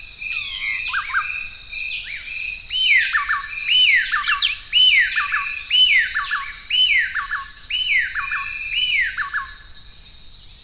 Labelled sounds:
Moustached Wren (Pheugopedius genibarbis)
- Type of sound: song
- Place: Crasto forest, Sergipe, Brazil
- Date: 2004-02-03 08:30
- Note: ID certainty 100%. (Archiv. tape 306 side A track 21 seq. B)